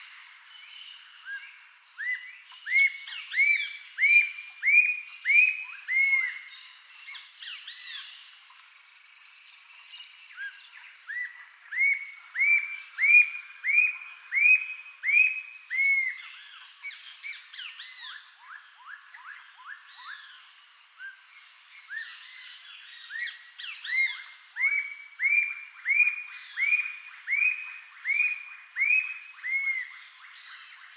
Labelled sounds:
White-eyed Attila (Attila bolivianus)
- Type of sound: song
- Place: R’o Yanayacu area near Muyuna lodge, Loreto, Peru
- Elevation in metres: 90
- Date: 2015-05-26 08:00